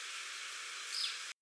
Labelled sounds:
Eurasian Skylark (Alauda arvensis)
- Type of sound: flight call
- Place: Montpellier, Hérault, Languedoc-Roussillon, France
- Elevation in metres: 50
- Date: 2020-04-05 08:03
- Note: some doubt